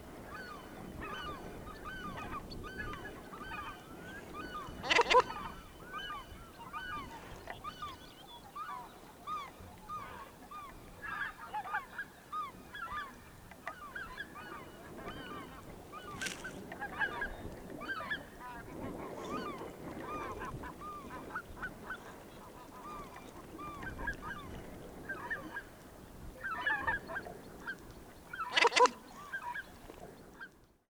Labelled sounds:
Baikal Teal (Sibirionetta formosa)
- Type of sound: call